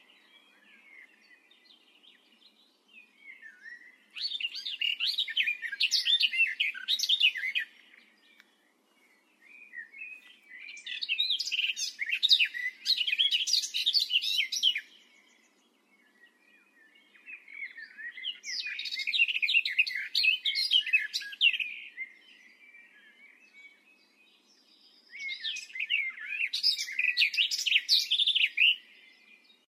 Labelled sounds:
Garden Warbler (Sylvia borin)
- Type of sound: song